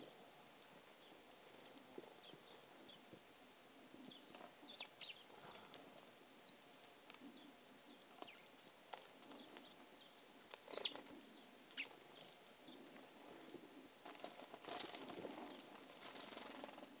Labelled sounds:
Little Bunting (Emberiza pusilla)
- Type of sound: call
- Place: Mankhan, Khovd, Mongolia
- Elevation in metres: 1300
- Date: 2018-09-23 07:00